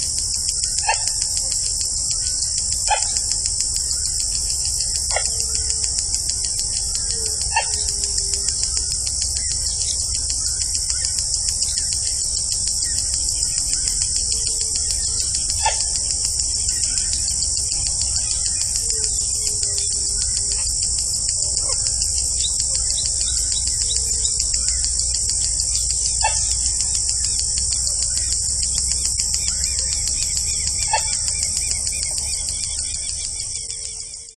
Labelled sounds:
Wren-like Rushbird (Phleocryptes melanops)
- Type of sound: song